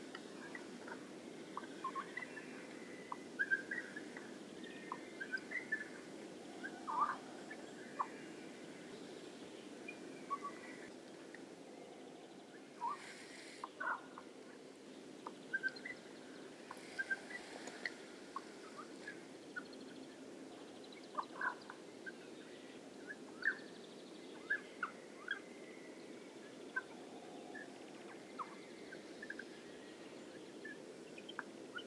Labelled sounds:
Black Woodpecker (Dryocopus martius)
- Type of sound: song